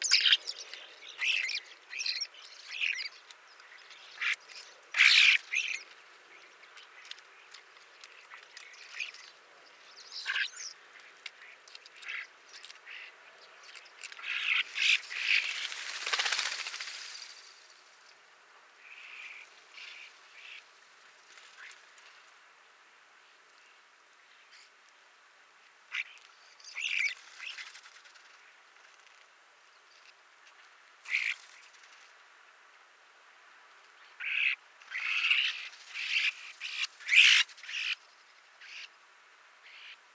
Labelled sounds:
Common Starling (Sturnus vulgaris)